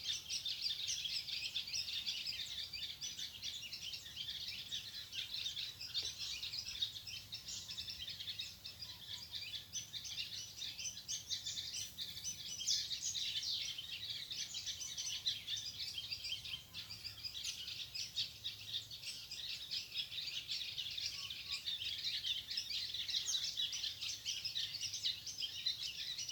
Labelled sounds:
Bar-breasted Honeyeater (Ramsayornis fasciatus)
- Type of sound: song